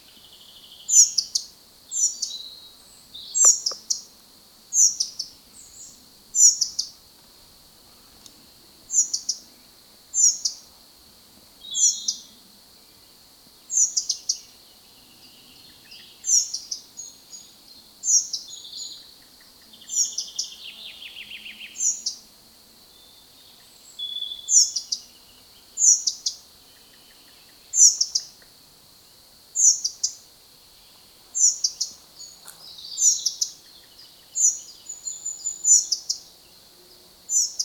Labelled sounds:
Spotted Flycatcher (Muscicapa striata)
- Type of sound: alarm call
- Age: adult
- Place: Arrondissement de Poitiers (near Quinçay), Vienne, Nouvelle-Aquitaine, France
- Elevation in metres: 120
- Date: 2023-07-05 18:30